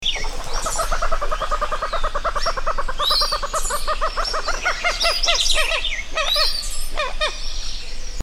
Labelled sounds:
Common Gallinule (Gallinula galeata)
- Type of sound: flight call, song
- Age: adult
- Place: Rebio Tinguá, Nova Iguaçu, RJ, Brazil
- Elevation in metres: 90
- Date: 2019-10-20 06:00
- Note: Reserva Ecologica dos Petroleiros